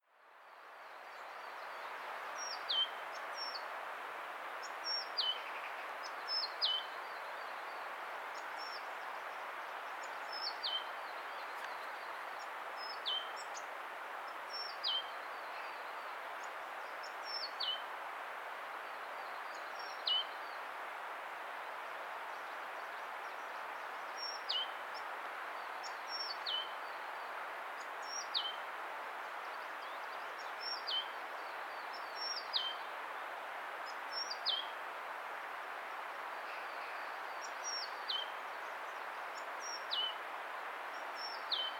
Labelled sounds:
Rufous-naped Tit (Periparus rufonuchalis)
- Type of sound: song
- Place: Ala Archa NP, Chuy Province, Kyrgyzstan
- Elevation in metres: 2500
- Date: 2019-07-26 08:30
- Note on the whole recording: Bird seen well whilst singing from spruce tree. High pass filter at 1kHz/12db applied; noisy river in background